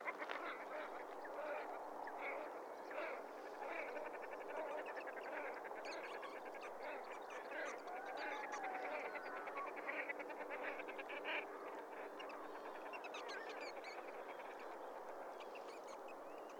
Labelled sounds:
Common Shelduck (Tadorna tadorna)
- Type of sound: call
- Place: LONCE (near Trignac), Loire-Atlantique, Pays de la Loire, France
- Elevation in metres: 0
- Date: 2024-01-07 10:07